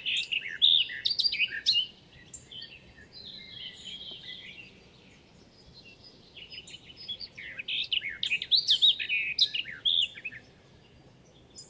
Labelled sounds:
Barred Warbler (Curruca nisoria)